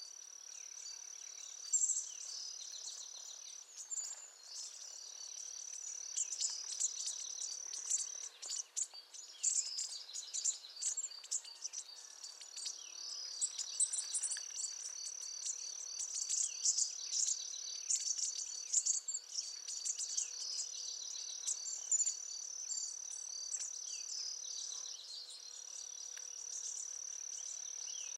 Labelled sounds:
American Bushtit (Psaltriparus minimus)
- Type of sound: call